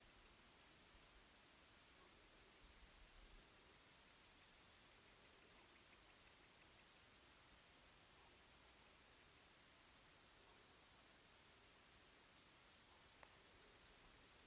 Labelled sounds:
Black-and-white Warbler (Mniotilta varia)
- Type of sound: song
- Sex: male
- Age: adult
- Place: Kerr Wildlife Management Area, Kerr County, Texas, United States
- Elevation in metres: 650
- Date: 2019-03-24 09:00